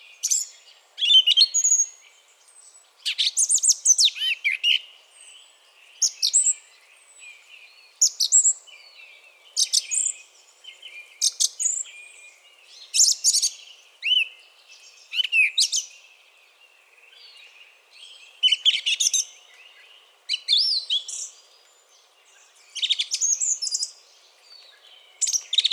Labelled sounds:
Song Thrush (Turdus philomelos)
- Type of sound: song
- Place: Włodawa (near Wlodawa), włodawski, lubelskie, Poland
- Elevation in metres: 170
- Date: 2019-03-20 09:00